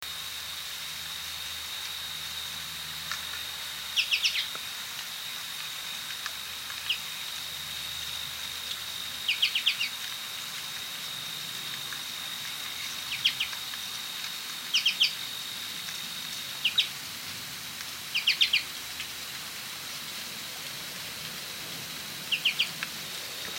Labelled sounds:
American Goldfinch (Spinus tristis)
- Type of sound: flight call
- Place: Smith Bybee Wetlands, North Portland, Multnomah County, Oregon, United States
- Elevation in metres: 0
- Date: 2019-08-31 15:30